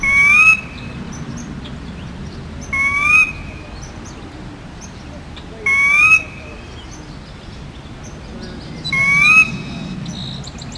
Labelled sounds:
Sora (Porzana carolina)
- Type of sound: call
- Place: Burlington, Halton Regional Municipality, Ontario, Canada
- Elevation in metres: 240
- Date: 2016-06-30 10:23